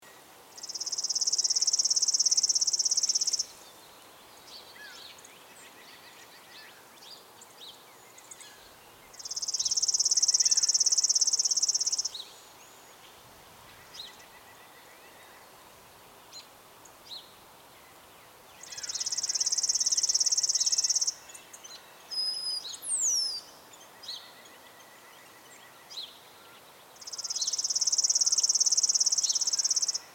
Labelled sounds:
Chipping Sparrow (Spizella passerina)
- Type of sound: song
- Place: Powderhorn Park, Minneapolis, Hennepin, Minnesota, United States
- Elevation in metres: 260
- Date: 2013-04-26 06:34
- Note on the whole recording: Individual #3 recorded today. Unseen bird singing from a tree near the border of an urban park and residential yard. Filtered low frequencies for urban noise. Recorded with Olympus LS-10S and Sennheiser ME66